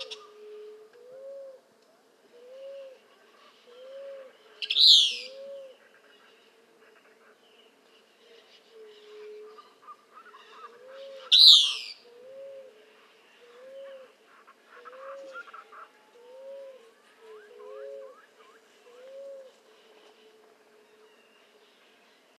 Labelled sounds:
Common Ground Dove (Columbina passerina)
- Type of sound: song